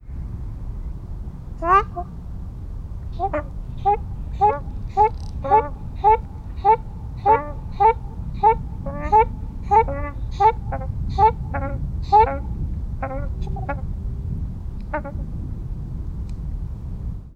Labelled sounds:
Ruddy Shelduck (Tadorna ferruginea)
- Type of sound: call
- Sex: female, male
- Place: Gießen (near Hungen), Gießen, Hessen, Germany
- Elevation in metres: 140
- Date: 2019-11-16 11:00
- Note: 2 male, 1 female